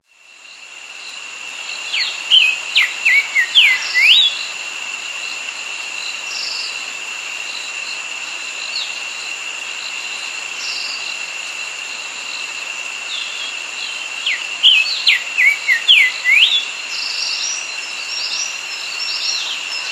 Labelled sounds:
Streaked Saltator (Saltator striatipectus)
- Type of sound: song
- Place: Eco-chontales area, Costa Rica
- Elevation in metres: 400
- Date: 2017-03-08 04:00
- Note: Strub, some orange and guava orchards as well as tall grass. Sinlge bird calling naturally, no play back used. Recording edited/filtered to rid of background noise. Eco-chontales waterfall. Johan Chaves